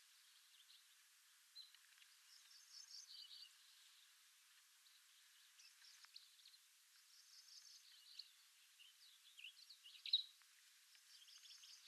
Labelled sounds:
American Dusky Flycatcher (Empidonax oberholseri)